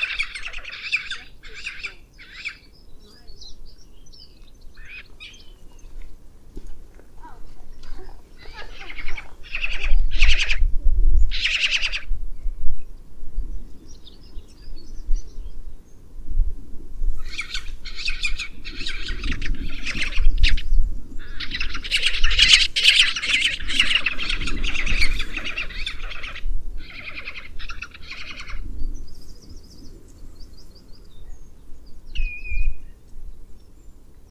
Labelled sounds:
Black-tailed Godwit (Limosa limosa)
- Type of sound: call
- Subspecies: islandica
- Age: adult
- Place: Great Britain (near Aldcliffe), Lancashire, England, United Kingdom
- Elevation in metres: 10
- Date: 2021-04-11 13:30
- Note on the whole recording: Calls of a bird on wintering grounds. Some noise reduction applied, and some wind noise